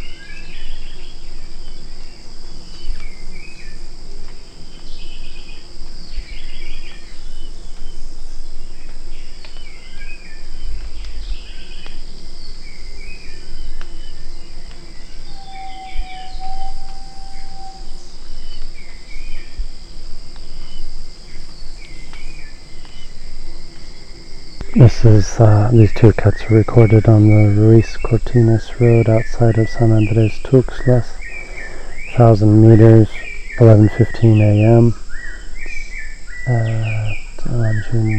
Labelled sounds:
Slaty-breasted Tinamou (Crypturellus boucardi)